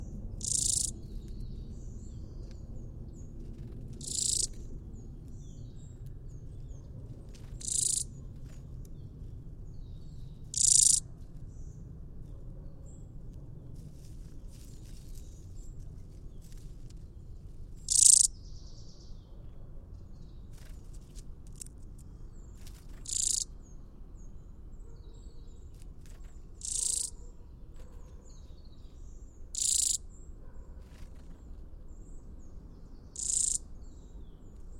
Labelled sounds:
Crescent-chested Warbler (Oreothlypis superciliosa)
- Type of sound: call
- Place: Mex DF entrance Desierto de los Leones, Mexico
- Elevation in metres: 2900
- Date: 2016-02-21 09:00
- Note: wildtronics we heard wing flaps... foraging in a caduc tree just above the parabole, moving around